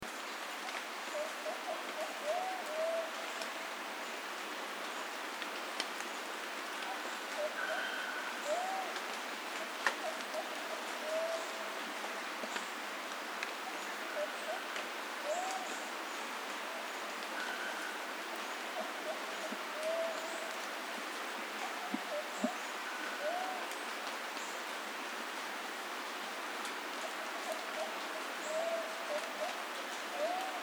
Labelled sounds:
Plumbeous Pigeon (Patagioenas plumbea)
- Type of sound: duet, song
- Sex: female, male
- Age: adult
- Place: Reserva Biológica do Tinguá, Nova Iguaçu, RJ, Brazil
- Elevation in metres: 850
- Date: 2021-07-28 10:00